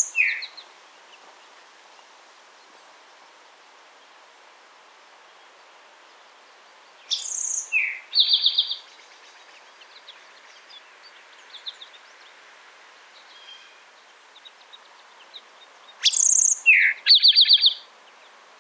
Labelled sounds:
Eastern Towhee (Pipilo erythrophthalmus)